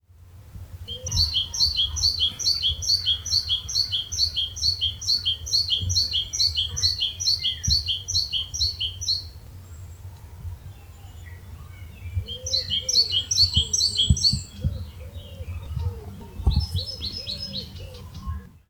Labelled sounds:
Great Tit (Parus major)
- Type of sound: song
- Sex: male
- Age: adult
- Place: Capodimonte, Province of Viterbo, Lazio, Italy
- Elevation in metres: 300
- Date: 2023-04-09 10:00